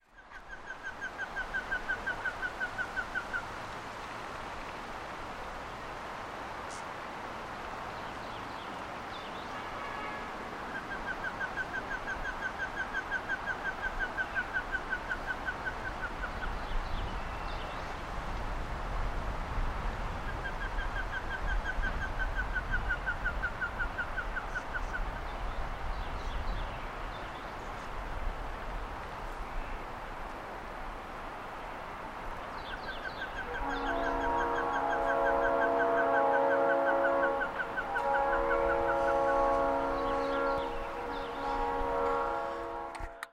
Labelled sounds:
Pacific Pygmy Owl (Glaucidium peruanum)
- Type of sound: call
- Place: Ollantaytambo, Urubamba, Cuzco, Peru
- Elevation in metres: 2800
- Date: 2016-08-05 17:00